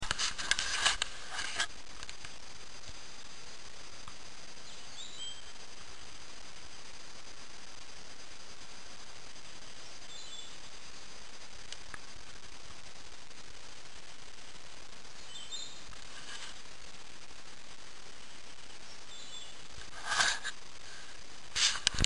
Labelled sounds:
Russet Nightingale-Thrush (Catharus occidentalis)
- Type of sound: song
- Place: Just below Campo Tres, Sierra del Carmen, Coahuila, Mexico
- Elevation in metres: 2400
- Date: 2007-06-07 09:00
- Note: Very poor recording, made on an old digital camera. Simply documenting the bird's presence